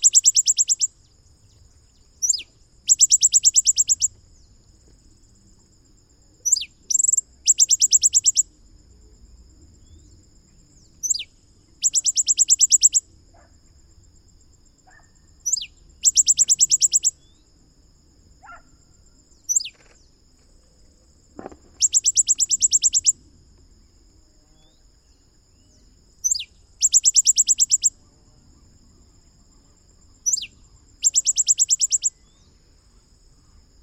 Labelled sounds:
Black-chested Sparrow (Peucaea humeralis)
- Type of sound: song